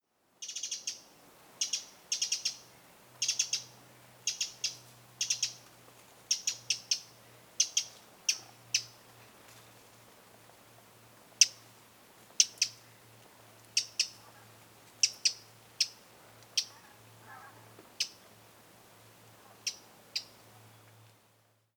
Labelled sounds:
Eurasian Wren (Troglodytes troglodytes)
- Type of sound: call
- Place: Gmina Milicz, milicki, Dolnośląskie, Poland
- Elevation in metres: 100
- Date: 2020-10-24 12:50
- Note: The edge of a fish pond, ME 66, ZOOM H5